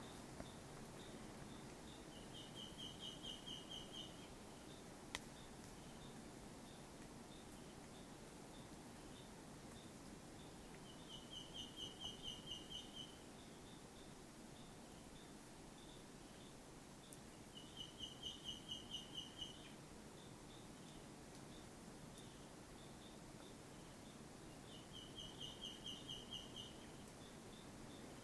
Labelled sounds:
Rufous-breasted Antpitta (Grallaricula leymebambae)
- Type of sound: song
- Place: Trocha Mono, Reserva Abra Patricia-Alto Nieva, Amazonas, Peru
- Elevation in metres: 2310
- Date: 2011-06-14 10:58
- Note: After playback. Distance to mic. 12m, not seen